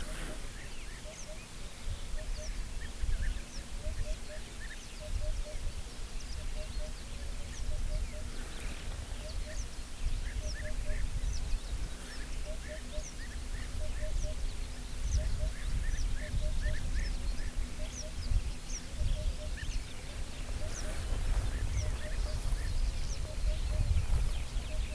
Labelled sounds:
Eurasian Hoopoe (Upupa epops)
- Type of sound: song